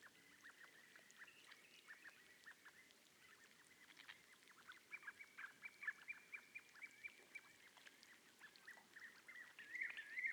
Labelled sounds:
Common Ringed Plover (Charadrius hiaticula)